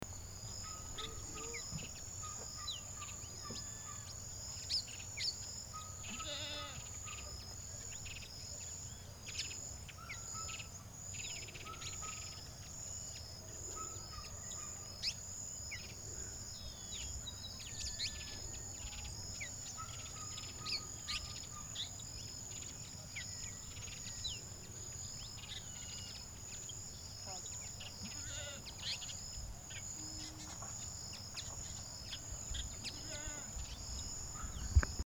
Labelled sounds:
Pale Baywing (Agelaioides fringillarius)
- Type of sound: song
- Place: Itacarambi, State of Minas Gerais, Brazil
- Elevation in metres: 460
- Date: 2022-02-28 17:00